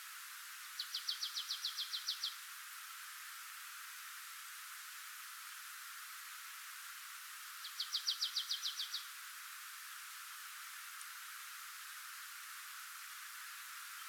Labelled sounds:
Marsh Tit (Poecile palustris)
- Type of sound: song